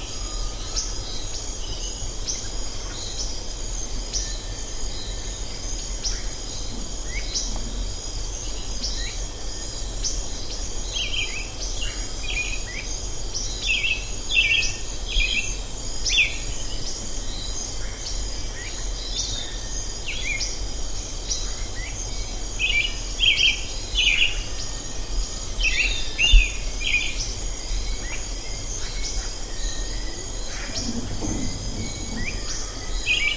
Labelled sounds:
Black-billed Thrush (Turdus ignobilis)
- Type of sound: song